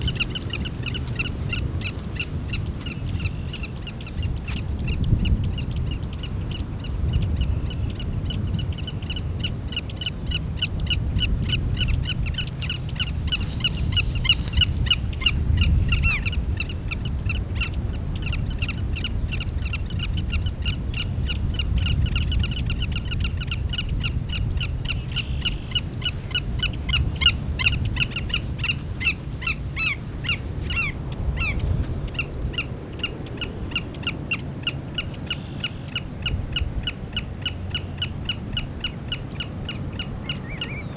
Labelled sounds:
Willet (Tringa semipalmata)
- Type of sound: alarm call